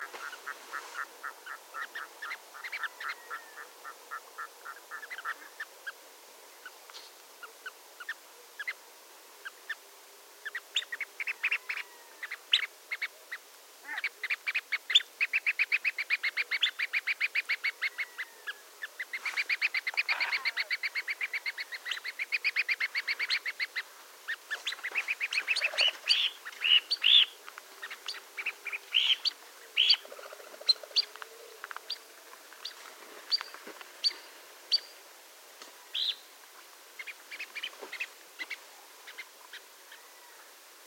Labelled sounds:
Red Phalarope (Phalaropus fulicarius)
- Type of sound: call, song
- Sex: female, male
- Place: Longyearbyen, Svalbard, Norway
- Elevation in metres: 20
- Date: 2018-06-09 05:00
- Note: Zoom F4, Telinga stereo MkII handle. Female uttering sharp Kreek-calls and male creates twittering sounds. Ab. +1 Celsius